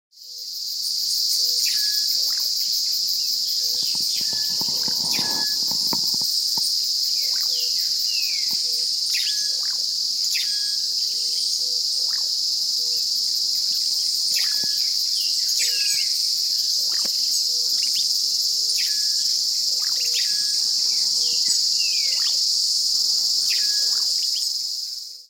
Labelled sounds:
Black-and-white Tanager (Conothraupis speculigera)
- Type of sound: song
- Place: Reserva Natural La Ceiba (Zapotillo - Loja) El Oro de Pilares, Ecuador
- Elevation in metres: 380
- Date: 2015-05-01 07:00